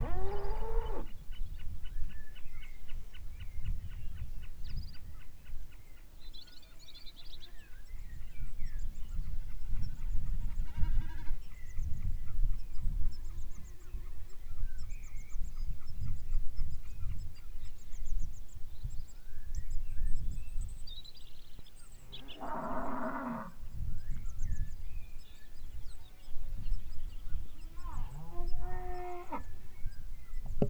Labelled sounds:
Common Snipe (Gallinago gallinago)
- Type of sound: drumming, song
- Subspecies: gallinago
- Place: Pico Gaspar, Angra do Heroísmo, Azores, Portugal
- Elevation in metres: 550
- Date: 2023-06-01 18:47